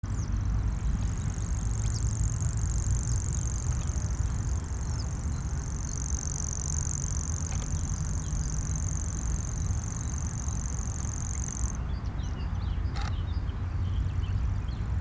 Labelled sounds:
Common Grasshopper Warbler (Locustella naevia)
- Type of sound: song
- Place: Viktoriya, gorod Cheboksary, Chuvashia, Russian Federation
- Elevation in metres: 120
- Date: 2018-05-15 09:00